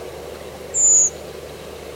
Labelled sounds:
Redwing (Turdus iliacus)
- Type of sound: call, flight call, nocturnal flight call
- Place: Great Britain (near Meppershall), Central Bedfordshire, England, United Kingdom
- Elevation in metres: 70
- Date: 2020-04-08 01:42
- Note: Recorder runs all night. No modification to recording but 300Hz high-pass filter set on recorder